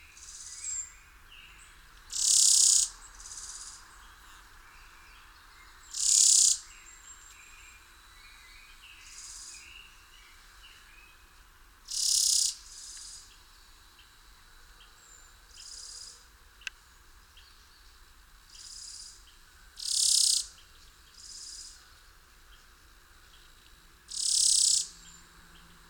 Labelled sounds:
Crescent-chested Warbler (Oreothlypis superciliosa)
- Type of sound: song